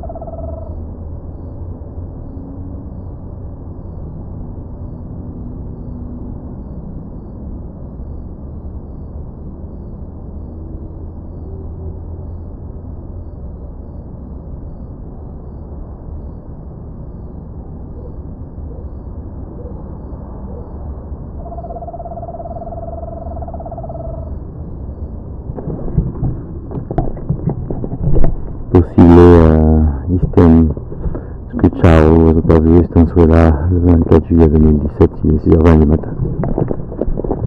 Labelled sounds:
Eastern Screech Owl (Megascops asio)
- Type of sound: song